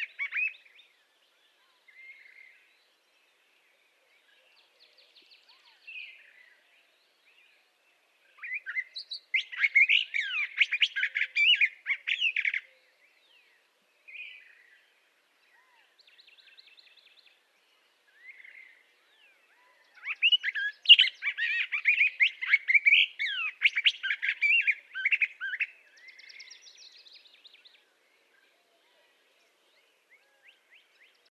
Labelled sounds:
Curve-billed Thrasher (Toxostoma curvirostre)
- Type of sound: song